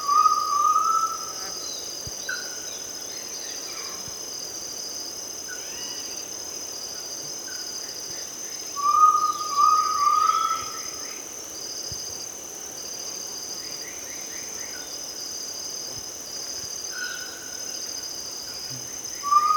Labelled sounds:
Undulated Tinamou (Crypturellus undulatus)
- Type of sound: song